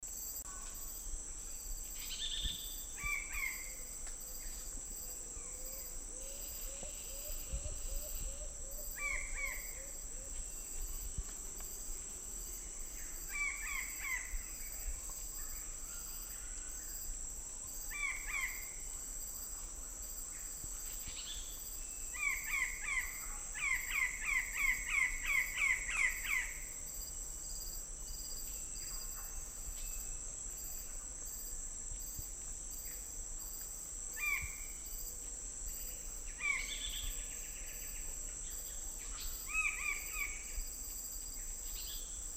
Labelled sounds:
King Bird-of-paradise (Cicinnurus regius)
- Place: Nimbokrang, Papua, New Guinea, Indonesia